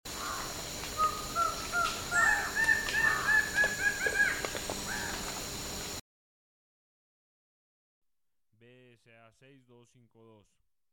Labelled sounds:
Mouse-colored Antshrike (Thamnophilus murinus)